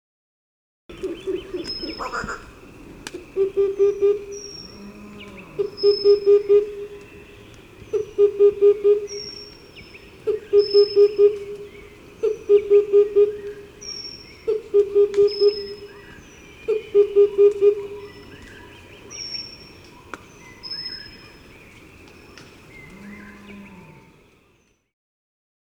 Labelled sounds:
Himalayan Cuckoo (Cuculus saturatus)
- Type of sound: song
- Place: Neora Valley National Park (near Kolbong Forest), Darjeeling, West Bengal, India
- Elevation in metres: 2200
- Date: 2003-04-30 09:00